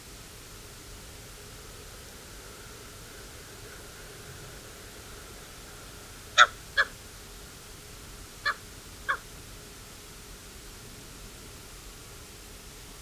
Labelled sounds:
Slender-billed Gull (Chroicocephalus genei)
- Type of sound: nocturnal flight call
- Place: Hyères, Var, Provence-Alpes-Côte d'Azur, France
- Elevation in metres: 0
- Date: 2020-04-10 00:26